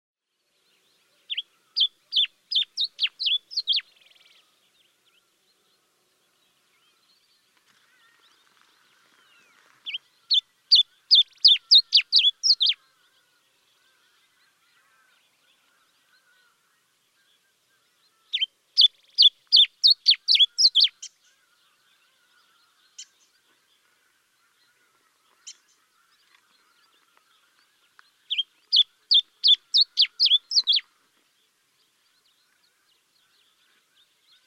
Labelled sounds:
Cape Bunting (Emberiza capensis)
- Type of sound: song
- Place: Akkerendam NR, Calvinia, Northern Cape, South Africa
- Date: 2017-09-22 08:00